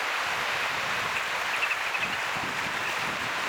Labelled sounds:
Ruddy Turnstone (Arenaria interpres)
- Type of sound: flight call
- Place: Old Hunstanton, Norfolk, England, United Kingdom
- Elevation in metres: 10
- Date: 2020-05-16 9:57
- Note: Comments: From a flock of seven birds. Recording modifications: HPF 1000 Hz, 6 dB; normalised peak amplitude to -3.0 dB. Modified using Audacity. Recorded using Olympus LS-P1. Habitat (inc. vegetation and level): Rocky beach during low tide. Behaviour: Birds flushed by people on the beach. Sex (with ID cues): N/A. Weather and other conditions: Sunny and windy morning. Comments on other birds: N/A